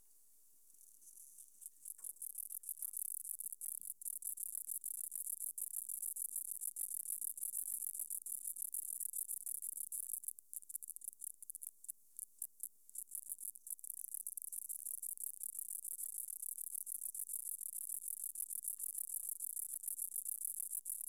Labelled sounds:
Stripe-winged Grasshopper (Stenobothrus lineatus)